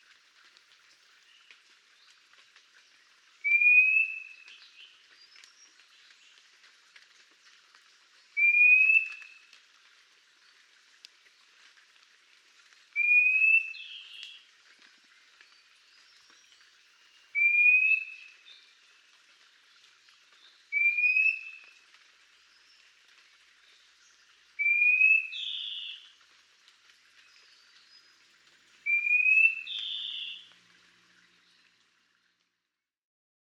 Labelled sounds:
Marbled Wren-Babbler (Turdinus marmoratus)
- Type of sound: song